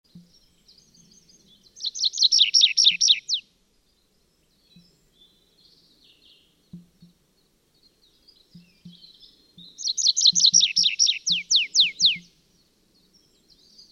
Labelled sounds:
Tree Pipit (Anthus trivialis)
- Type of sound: song
- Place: Anfo, Provincia di Brescia, Lombardia, Italy
- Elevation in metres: 1600
- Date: 2016-05-08 08:00